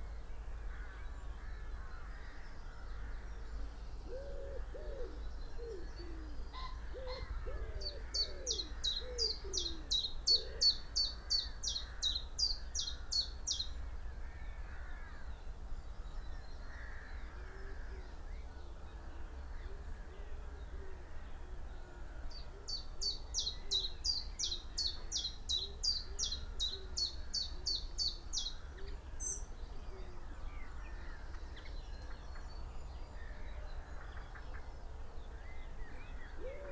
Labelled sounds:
Carrion Crow (Corvus corone)